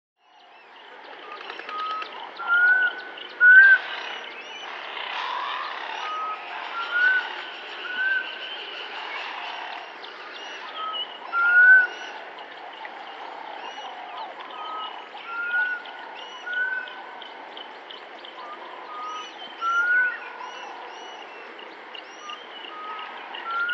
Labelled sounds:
Black Cuckoo (Cuculus clamosus)
- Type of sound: song
- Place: Nylsvley Nature Reserve, South Africa
- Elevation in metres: 1100
- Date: 2006-02-20 09:00